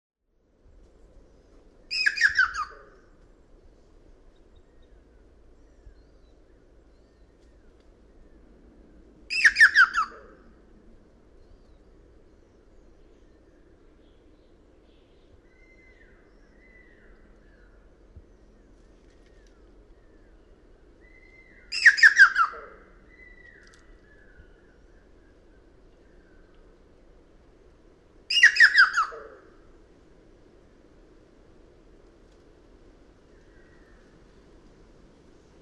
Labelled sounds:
Giant Coua (Coua gigas)
- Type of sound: song
- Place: Zombitse-Vohibasia National Park, Toliara, Madagascar
- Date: 2012-10-19 09:00